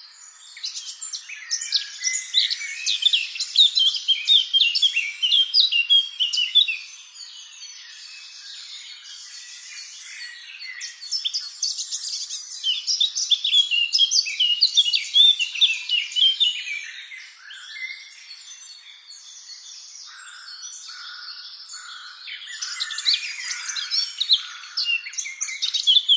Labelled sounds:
Eurasian Blackcap (Sylvia atricapilla)
- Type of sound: song